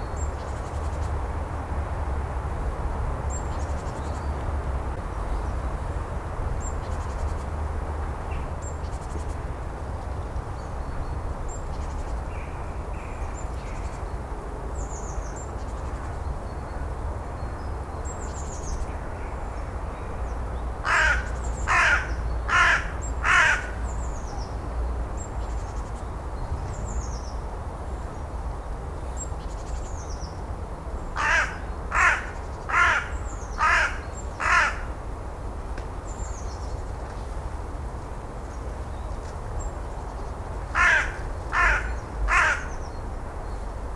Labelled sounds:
Hooded Crow (Corvus cornix)
- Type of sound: call